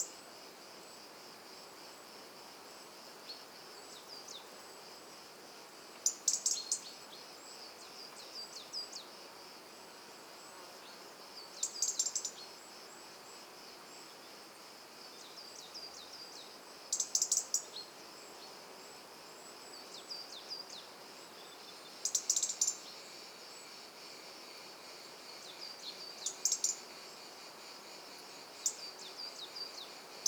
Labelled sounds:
European Robin (Erithacus rubecula)
- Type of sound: call